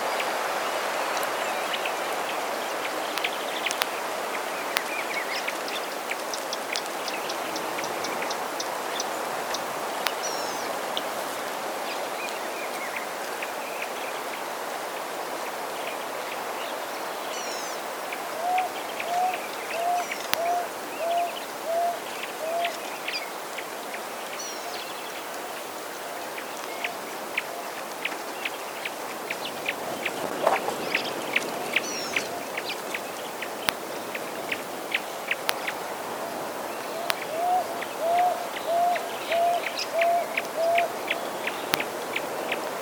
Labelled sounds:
Picui Ground Dove (Columbina picui)
- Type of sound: song